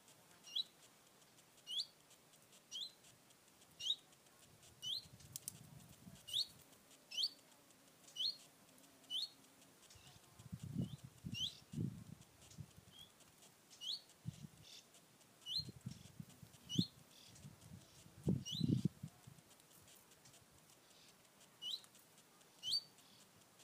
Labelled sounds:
Willow Warbler (Phylloscopus trochilus)
- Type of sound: call